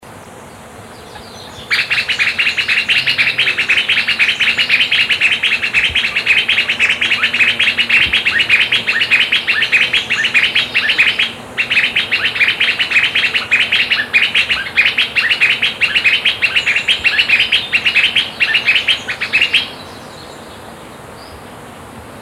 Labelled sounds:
Greater Wagtail-Tyrant (Stigmatura budytoides)
- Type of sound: duet
- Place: Chuquisaca: Cerro Palmarcito, Bolivia
- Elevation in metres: 2450
- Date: 1995-03-14
- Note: Arid and deciduous scrub and small groves. Ref.: NK CVIIA 6-9